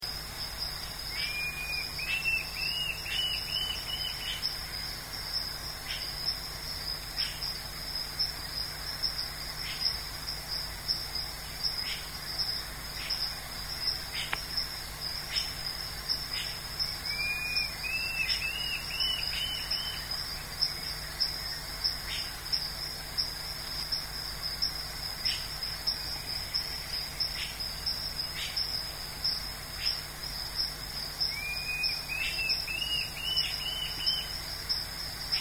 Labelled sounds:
Tufted Antshrike (Mackenziaena severa)
- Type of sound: song
- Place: Parque do Zizo, Sao Paulo State, Brazil
- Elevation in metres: 630
- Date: 2005-12-04 19:15